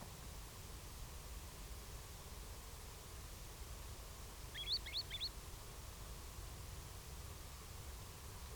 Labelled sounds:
Green Sandpiper (Tringa ochropus)
- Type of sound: nocturnal flight call
- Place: Tjele, Viborg Municipality, Central Denmark Region, Denmark
- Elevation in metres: 10
- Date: 2022-08-09 23:00